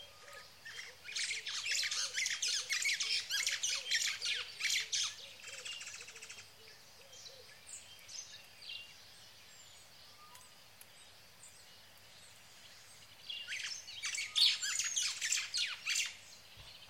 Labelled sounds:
White-browed Sparrow-Weaver (Plocepasser mahali)
- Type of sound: call, song
- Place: Masai Lodge Nairobi, Kenya
- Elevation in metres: 1500
- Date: 2011-11-22 06:00
- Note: Zoom H4n Røde videomic